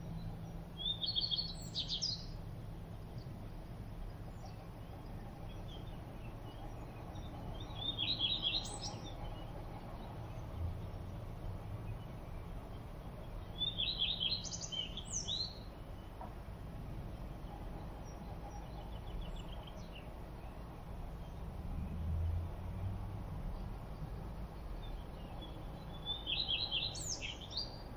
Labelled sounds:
Common Redstart (Phoenicurus phoenicurus)
- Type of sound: song